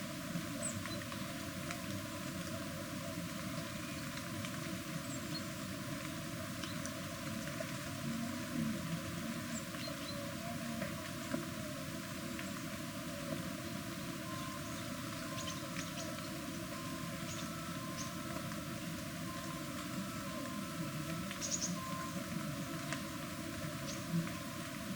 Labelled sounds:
Common Blackbird (Turdus merula)